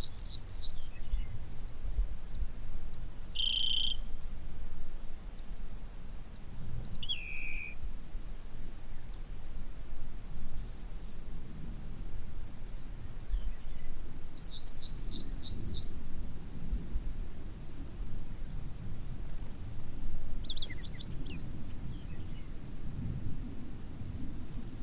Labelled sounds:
Rock Wren (Salpinctes obsoletus)
- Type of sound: song